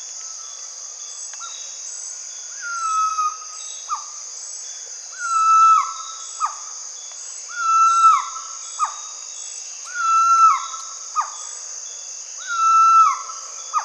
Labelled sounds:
Pavonine Quetzal (Pharomachrus pavoninus)
- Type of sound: song